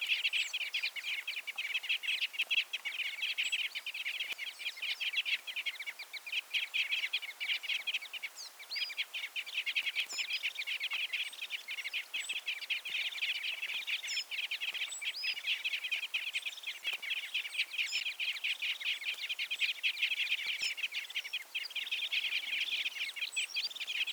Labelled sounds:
Red Crossbill (Loxia curvirostra)
- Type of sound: alarm call, call, flight call
- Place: Carrefour du Massacre (near Lajoux), Jura, Bourgogne-Franche-Comté, France
- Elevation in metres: 1400
- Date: 2020-12-31 10:00